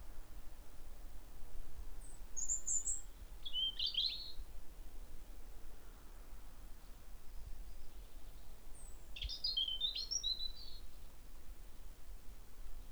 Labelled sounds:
European Robin (Erithacus rubecula)
- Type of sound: song